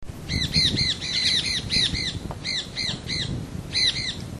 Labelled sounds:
Santa Marta Parakeet (Pyrrhura viridicata)
- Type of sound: perched at the nest
- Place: RNA El Dorado, Sierra de Santa Marta, Magdalena, Colombia
- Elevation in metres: 2600
- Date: 2006-09-02 10:34